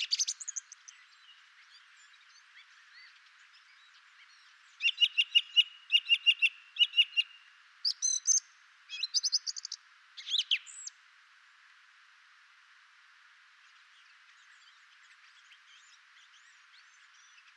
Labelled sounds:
Song Thrush (Turdus philomelos)
- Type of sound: song